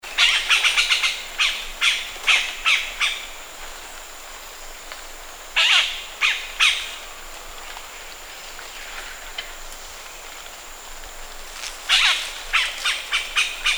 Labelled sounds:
Yellow-rumped Cacique (Cacicus cela)
- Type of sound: chamado
- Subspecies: cela
- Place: Abunã - Transecto 09 - ME, Porto Velho-RO, Rondônia, Brazil
- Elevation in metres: 140
- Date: 2015-11-04 10:00